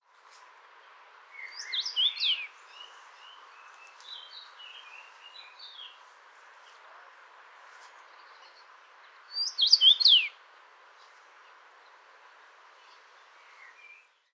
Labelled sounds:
Common Rosefinch (Carpodacus erythrinus)
- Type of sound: song
- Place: Lauwersoog, De Marne, Groningen, Netherlands
- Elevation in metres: 0
- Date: 2016-05-16 16:30